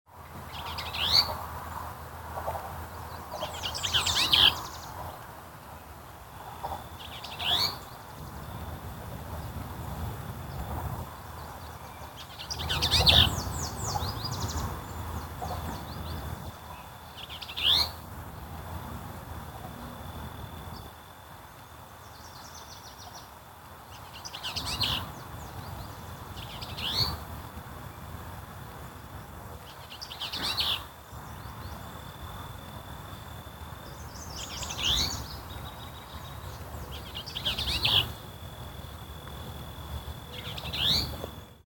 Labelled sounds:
Bell's Vireo (Vireo bellii)
- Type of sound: song
- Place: Mission Viejo, Orange County, California, United States
- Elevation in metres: 300
- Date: 2016-06-10 05:30
- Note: Two were present. The male was heard singing as I had approached the area and consistently heard (repeated song with slight variation - no calls). I did not see the female until a short while later